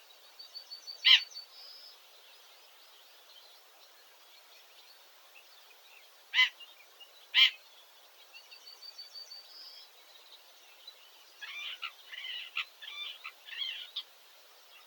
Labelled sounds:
Red-backed Shrike (Lanius collurio)